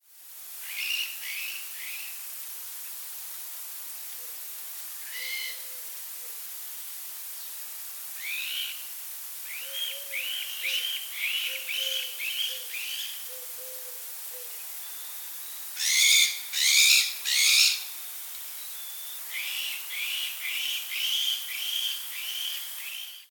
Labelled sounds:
Iberian Magpie (Cyanopica cooki)
- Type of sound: call
- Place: Quinta dos Pinheiros, Lagos, Faro, Portugal
- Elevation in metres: 30
- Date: 2014-08-20 08:20